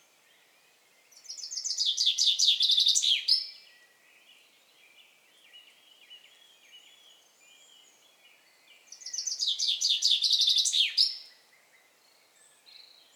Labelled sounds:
Common Chaffinch (Fringilla coelebs)